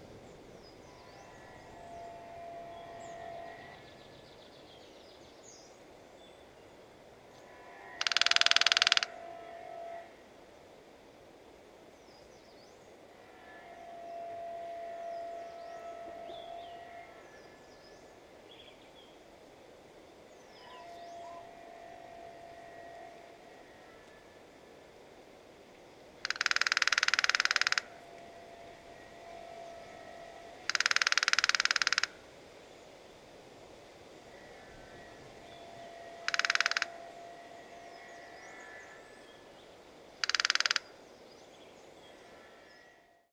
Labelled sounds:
Lesser Spotted Woodpecker (Dryobates minor)
- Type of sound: drumming